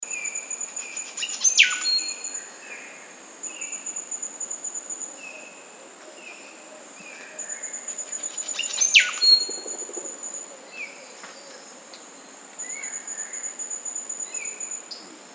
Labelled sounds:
White-bellied Thicket Fantail (Rhipidura leucothorax)
- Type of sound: song
- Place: Elevala River, Western Province, Papua New Guinea
- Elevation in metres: 30
- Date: 2007-06-15 17:28